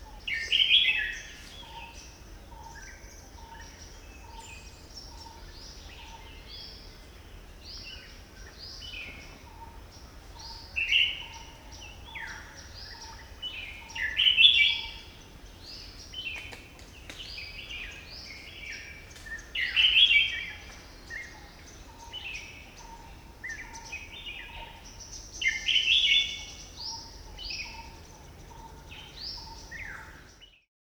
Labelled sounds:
Red-whiskered Bulbul (Pycnonotus jocosus)
- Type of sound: song